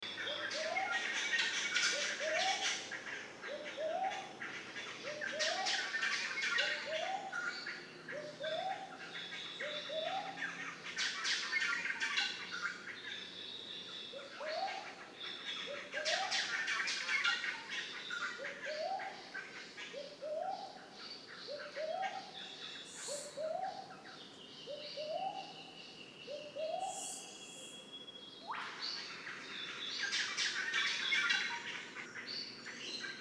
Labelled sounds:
Brown Cuckoo-Dove (Macropygia phasianella)
- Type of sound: song
- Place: Australia Witches Falls, Tamborine NP Qld, Australia
- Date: 2011-12-30 08:10